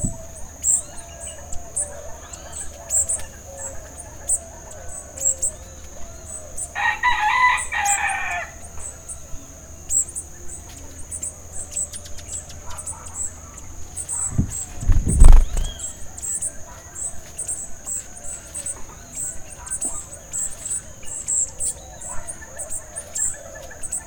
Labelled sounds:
Bananaquit (Coereba flaveola)
- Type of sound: call